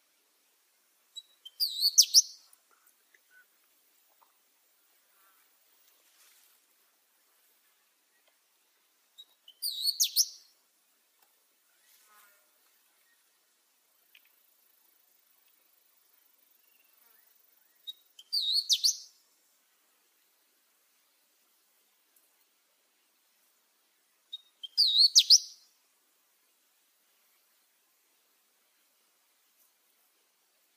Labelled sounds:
Eastern Bristlebird (Dasyornis brachypterus)
- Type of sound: song